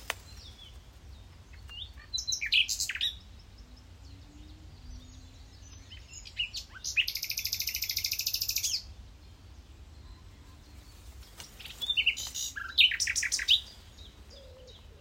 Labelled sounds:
Common Nightingale (Luscinia megarhynchos)
- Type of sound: song